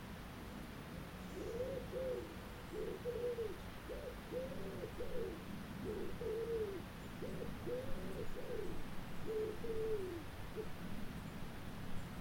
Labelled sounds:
Common Wood Pigeon (Columba palumbus)
- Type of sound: song
- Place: Plévin, Côtes-d'Armor, Bretagne, France
- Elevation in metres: 190
- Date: 2019-08-16 08:00